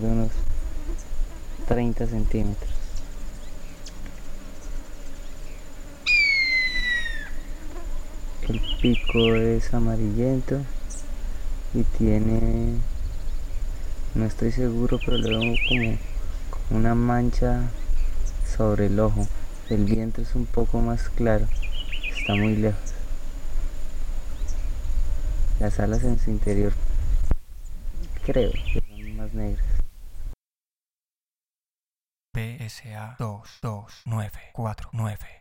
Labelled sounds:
Savanna Hawk (Buteogallus meridionalis)